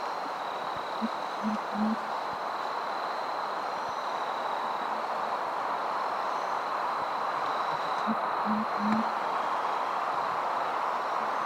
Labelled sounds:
Dark-backed Imperial Pigeon (Ducula lacernulata)
- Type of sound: song
- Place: Kelimutu, Kabupaten Ende, Nusa Tenggara Timur, Indonesia
- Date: 1998-08-26